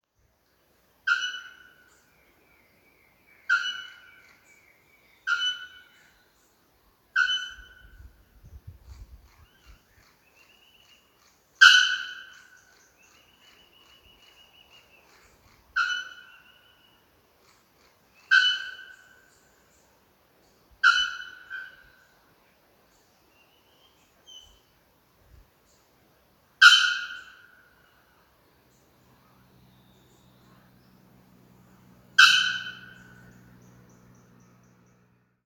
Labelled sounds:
Bare-throated Bellbird (Procnias nudicollis)
- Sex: male
- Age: juvenile
- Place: Iguazú National Park, Argentina
- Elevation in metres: 220
- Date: 2020-08-20 10:30